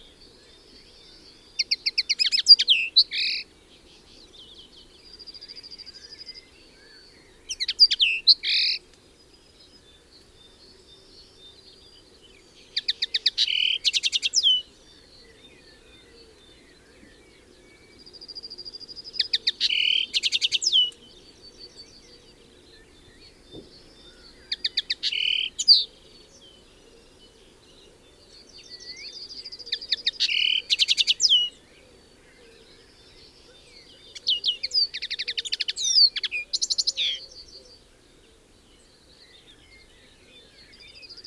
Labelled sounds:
Common Linnet (Linaria cannabina)
- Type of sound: song